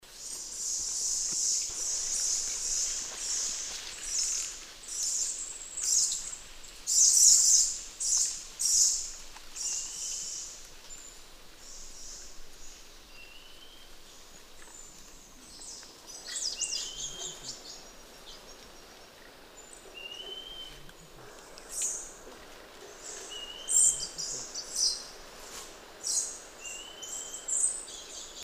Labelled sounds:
Papuan Lorikeet (Charmosyna papou)
- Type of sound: call
- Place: near Camp David, Arfak Mountains, Papua, Indonesia
- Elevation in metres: 1800
- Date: 2009-07-15 07:30